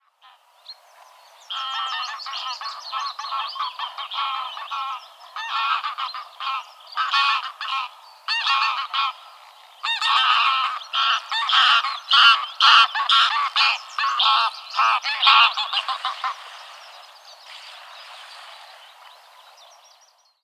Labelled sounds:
Greylag Goose (Anser anser)
- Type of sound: call
- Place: Angelteich Ruesdorfer Moor, Heide, Schleswig-Holstein, Germany
- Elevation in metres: 0
- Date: 2012-04-15
- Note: a pair flying down onto a bog lake